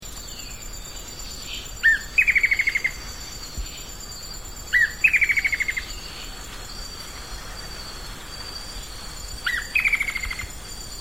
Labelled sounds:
Blackish Antbird (Cercomacroides nigrescens)
- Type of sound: call
- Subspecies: approximans
- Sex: male
- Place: Andrew's Camp, Noel Kempff Mercado NP, Santa Cruz, Bolivia
- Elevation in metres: 200
- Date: 1994-03-06 5:50
- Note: Near the lake edge